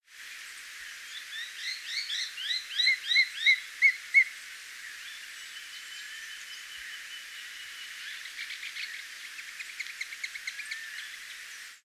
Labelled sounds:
Bar-bellied Woodpecker (Veniliornis nigriceps)
- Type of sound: call
- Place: Carpish Tunnel, Huánuco, Peru
- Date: 2008-07-31 08:15
- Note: ID certainty 90%. (Archiv. tape 534 side A track 97 seq. B)